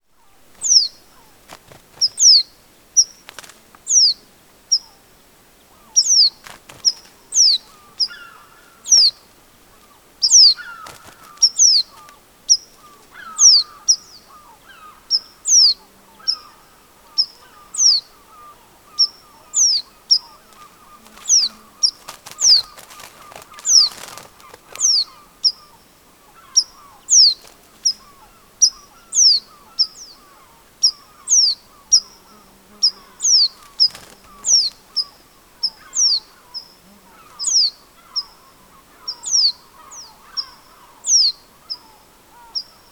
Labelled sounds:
Common Reed Bunting (Emberiza schoeniclus)
- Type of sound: alarm call, call
- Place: Iso Tolkansuo, Utajärvi-Vaala, Pohjois-Pohjanmaa, Finland
- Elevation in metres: 130
- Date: 2021-10-19 06:40